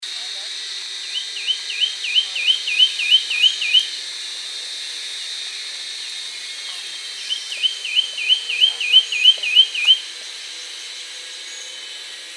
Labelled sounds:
Lemon-chested Greenlet (Hylophilus thoracicus)
- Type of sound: song
- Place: Brazil Boa Nova, Wet Forest, state of Bahia, Brazil
- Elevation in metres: 700
- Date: 2013-01-26 14:00